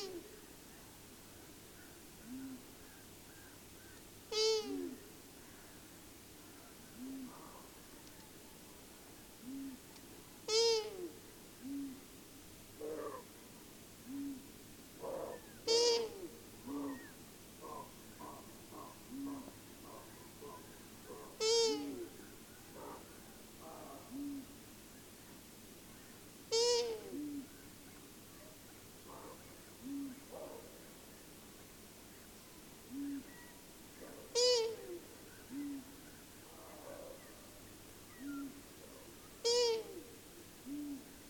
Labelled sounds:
Long-eared Owl (Asio otus)